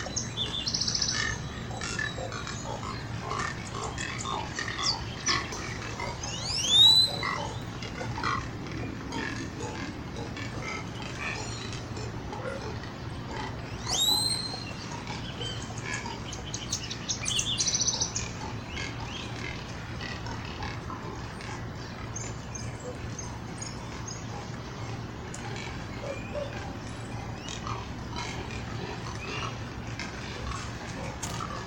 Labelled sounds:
Neotropic Cormorant (Nannopterum brasilianum)
- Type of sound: song